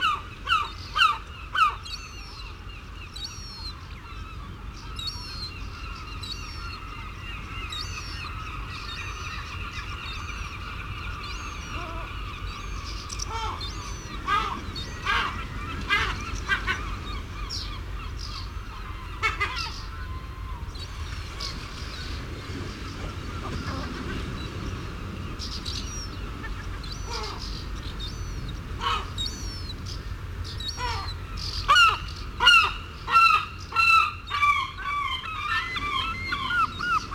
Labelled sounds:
Common House Martin (Delichon urbicum)